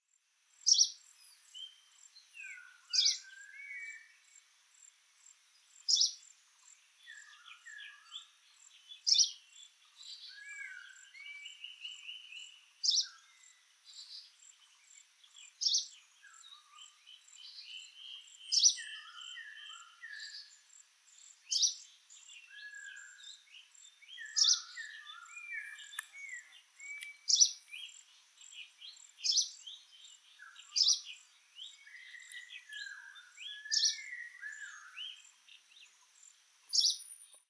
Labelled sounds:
Two-barred Warbler (Phylloscopus plumbeitarsus)
- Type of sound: call
- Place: Forest NW of Phou Kao Lak, Muang Nan, Luang Prabang, Laos
- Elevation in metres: 1400
- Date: 2023-04-16 07:30